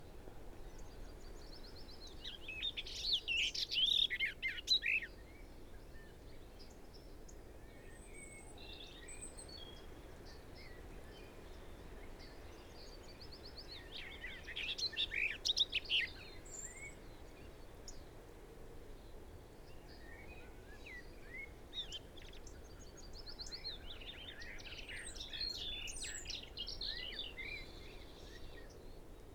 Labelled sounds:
Garden Warbler (Sylvia borin)
- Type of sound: song
- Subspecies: borin
- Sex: male
- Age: adult
- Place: Ryedale District (near West Lutton), North Yorkshire, England, United Kingdom
- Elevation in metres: 100
- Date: 2021-05-09 07:11
- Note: Garden warbler song ... dpa 4060s in parabolic to MixPre3 ... not edited ... background noise